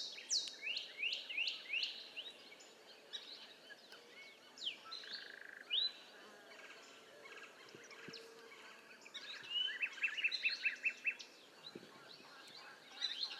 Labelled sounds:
Thick-billed Kingbird (Tyrannus crassirostris)
- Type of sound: call